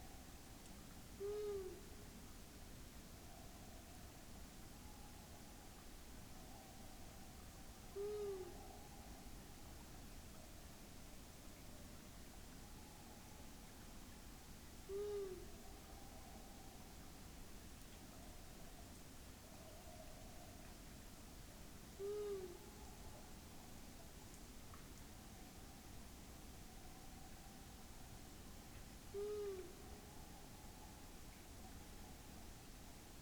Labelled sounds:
Long-eared Owl (Asio otus)